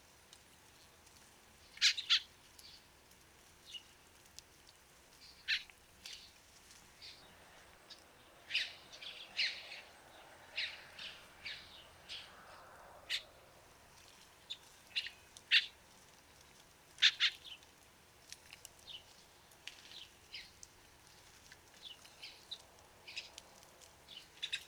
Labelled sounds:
Tricolored Blackbird (Agelaius tricolor)
- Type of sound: call